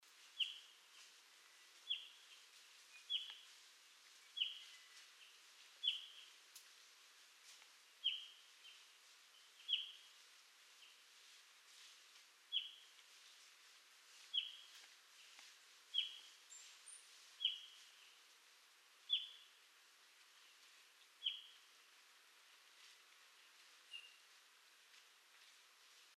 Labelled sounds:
Guatemalan Tyrannulet (Zimmerius vilissimus)
- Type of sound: call
- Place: Canada Honda, near El Triunfo, Chiapas, Mexico
- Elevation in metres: 1900
- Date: 2015-03-26 11:01